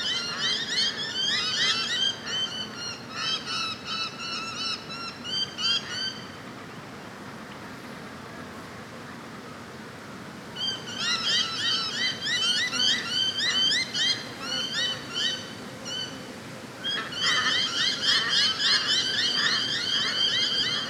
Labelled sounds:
Noisy Miner (Manorina melanocephala)
- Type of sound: call